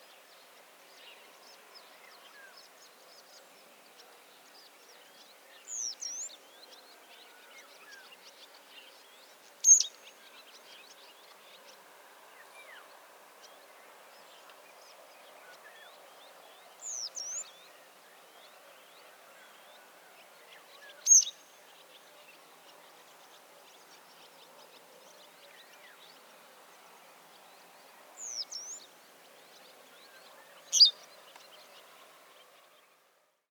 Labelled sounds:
Western Yellow Wagtail (Motacilla flava)